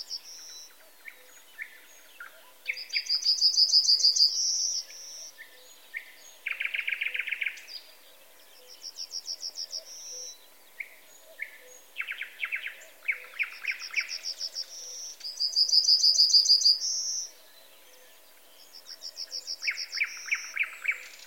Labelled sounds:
Thrush Nightingale (Luscinia luscinia)
- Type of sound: song